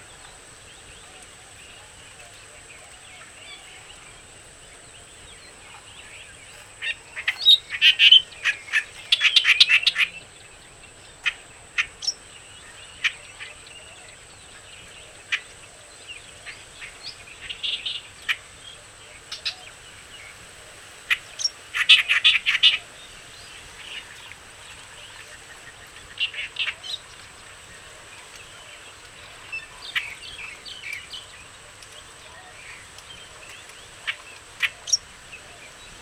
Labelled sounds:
Clamorous Reed Warbler (Acrocephalus stentoreus)
- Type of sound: song